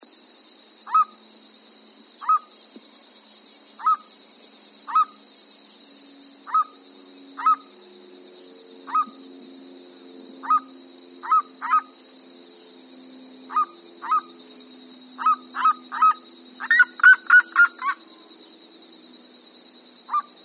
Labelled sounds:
Red-legged Seriema (Cariama cristata)
- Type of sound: song
- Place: Alto Paraíso de Goiás, GO, Brazil
- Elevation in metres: 1260
- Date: 2010-02-02 07:23
- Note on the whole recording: Natural song from one bird